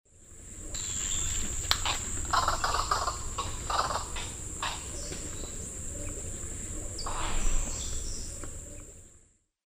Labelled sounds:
Greater Ani (Crotophaga major)
- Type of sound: flight call
- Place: Orellana: Laguna Añangu ('Napo Wildlife Center'), s-bank Río Napo, Ecuador
- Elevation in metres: 225